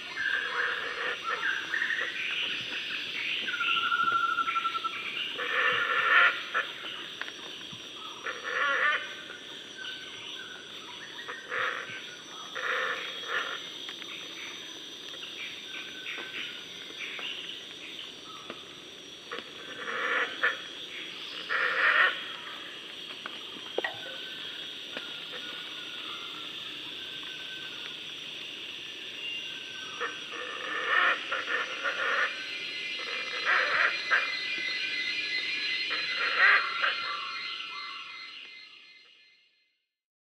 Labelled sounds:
Black Hornbill (Anthracoceros malayanus)